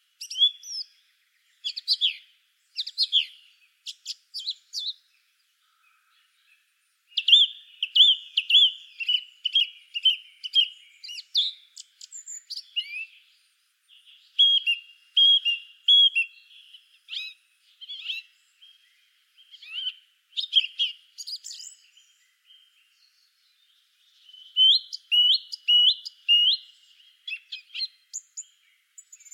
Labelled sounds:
Song Thrush (Turdus philomelos)
- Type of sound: song